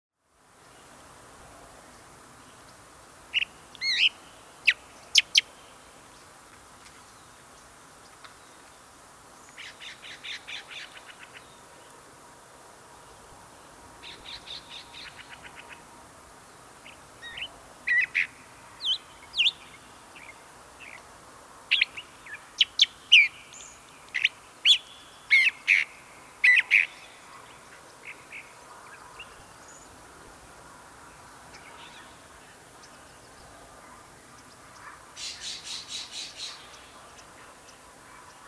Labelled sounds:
California Thrasher (Toxostoma redivivum)
- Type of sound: song
- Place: Navajo Canyon Open Space Preserve, San Diego, San Diego County, California, United States
- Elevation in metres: 60
- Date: 2017-01-08 09:59